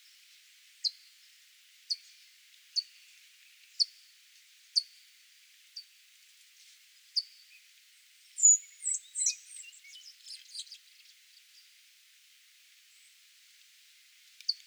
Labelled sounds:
California Towhee (Melozone crissalis)
- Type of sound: call